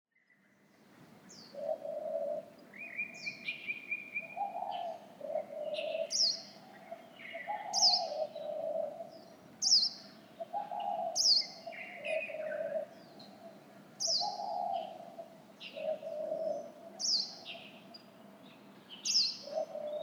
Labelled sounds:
Swinhoe's White-eye (Zosterops simplex)
- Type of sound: call, song
- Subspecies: simplex
- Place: Tianlin Community, Shanghai, China
- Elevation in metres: 10
- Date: 2022-04-28 06:30